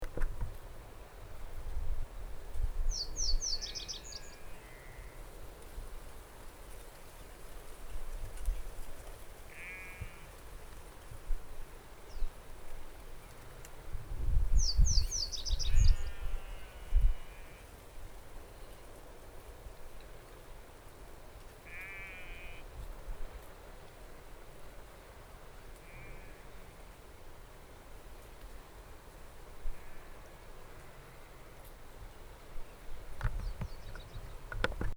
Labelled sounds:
Common Reed Bunting (Emberiza schoeniclus)
- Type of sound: song
- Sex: male
- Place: Scousburgh, Shetland Islands, Scotland, United Kingdom
- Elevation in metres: 20
- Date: 2019-05-15 05:00
- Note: Song given by bird perched in reeds